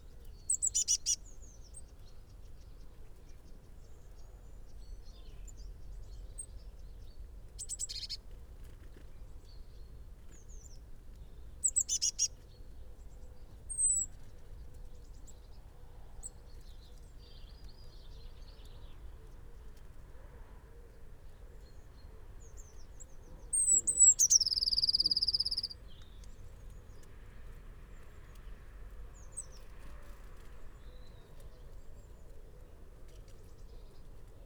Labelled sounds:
Eurasian Blue Tit (Cyanistes caeruleus)